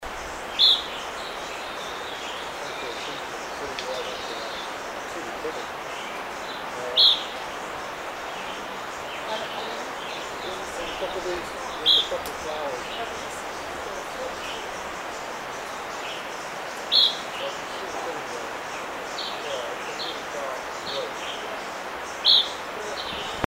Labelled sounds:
Mountain Elaenia (Elaenia frantzii)
- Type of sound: call
- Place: Sevegre Lodge, San Gerardo de Dota, Costa Rica
- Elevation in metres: 2200
- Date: 2014-01-20 07:00